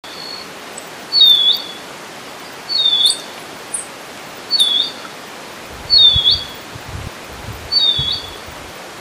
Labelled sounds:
Band-winged Nightjar (Systellura longirostris)
- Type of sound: song
- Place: Pirenópolis, Goiás-Capelinha Pireneus, Brazil
- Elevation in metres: 1300
- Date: 2018-01-23 19:12